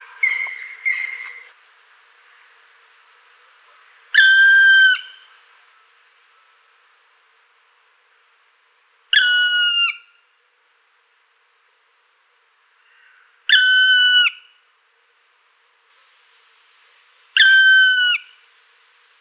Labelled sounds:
Black Woodpecker (Dryocopus martius)
- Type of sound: call
- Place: Tulcea, Comuna Ceatalchioi, Județul Tulcea, Romania
- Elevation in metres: 0
- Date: 2014-05-03 20:30